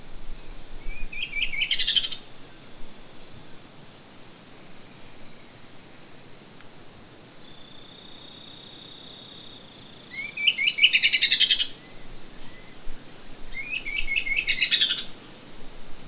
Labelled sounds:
Wied's Tyrant-Manakin (Neopelma aurifrons)
- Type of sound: song
- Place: Serra do Arrepio, Brazil
- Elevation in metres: 950
- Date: 2018-09-15 08:00